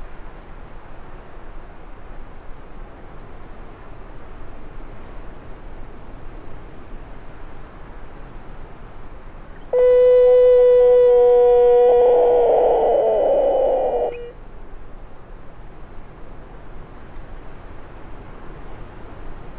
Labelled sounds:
Magenta Petrel (Pterodroma magentae)